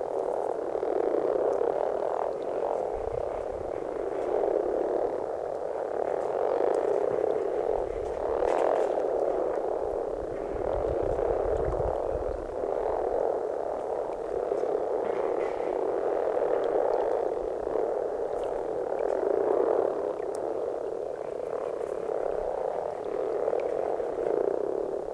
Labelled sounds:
Common Frog (Rana temporaria)
- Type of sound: advertisement call